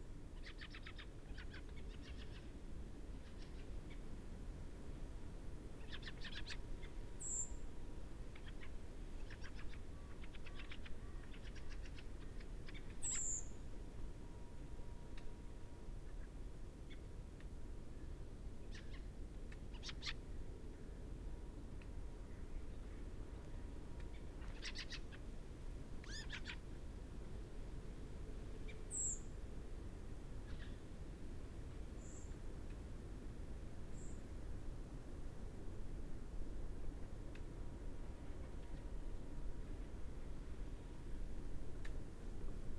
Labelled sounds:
Fieldfare (Turdus pilaris)